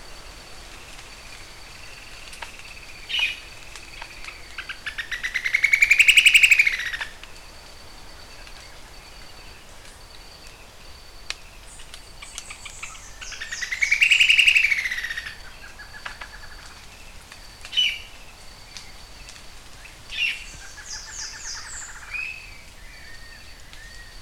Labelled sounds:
Great Xenops (Megaxenops parnaguae)
- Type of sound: song